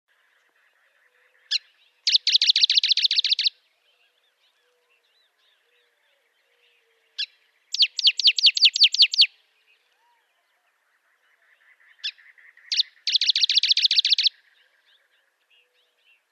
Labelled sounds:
Canyon Towhee (Melozone fusca)
- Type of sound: call, song
- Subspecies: mesoleuca
- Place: Portal, Arizona, United States
- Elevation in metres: 1400
- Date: 2015-05-12 05:20